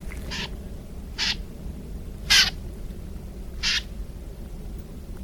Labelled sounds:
Common Snipe (Gallinago gallinago)
- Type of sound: flight call
- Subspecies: gallinago
- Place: Kampinoski NP, Poland
- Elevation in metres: 50
- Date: 2011-10-02